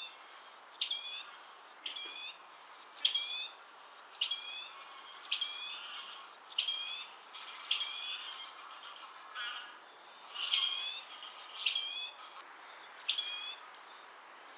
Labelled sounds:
Great Tit (Parus major)